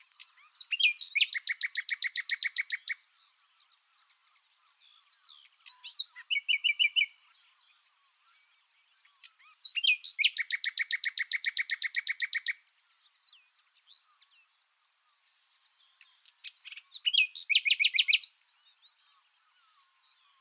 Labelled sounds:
Common Nightingale (Luscinia megarhynchos)
- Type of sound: song